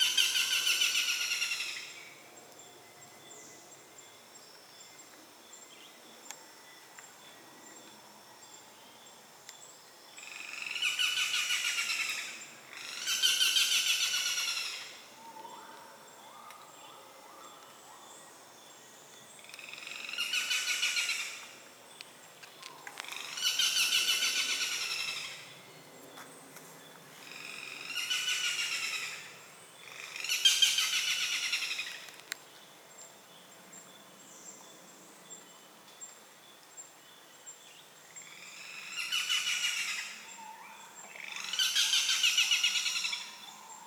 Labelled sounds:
Olive-backed Woodpecker (Gecinulus rafflesii)
- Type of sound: call